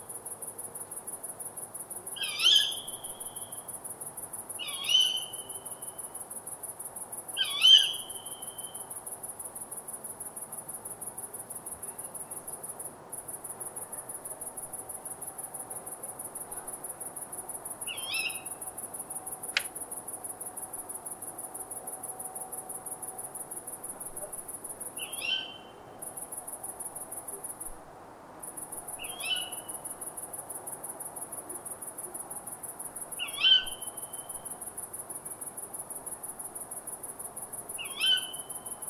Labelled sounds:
Tawny Owl (Strix aluco)
- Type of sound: call